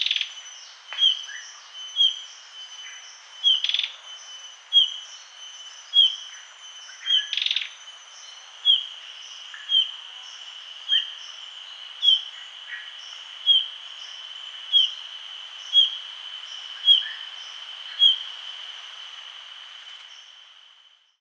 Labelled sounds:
Yellow-rumped Flycatcher (Ficedula zanthopygia)
- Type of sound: call